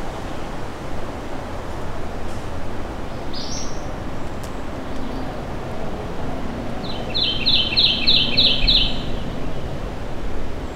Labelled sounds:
Kentucky Warbler (Geothlypis formosa)
- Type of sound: song